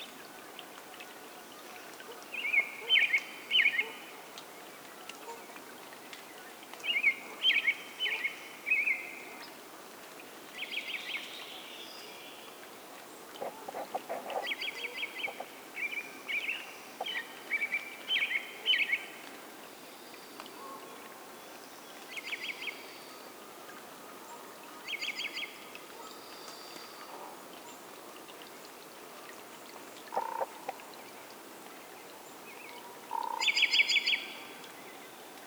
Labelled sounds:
American Robin (Turdus migratorius)
- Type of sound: song